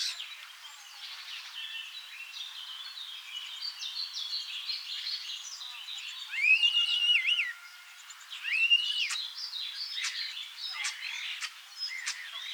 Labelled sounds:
Common Starling (Sturnus vulgaris)
- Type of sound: song